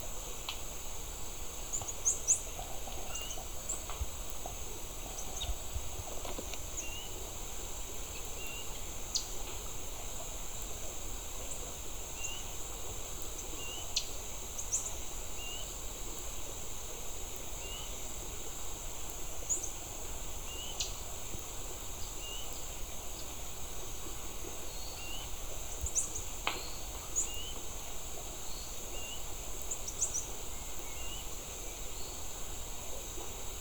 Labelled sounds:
Paradise Tanager (Tangara chilensis)
- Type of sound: call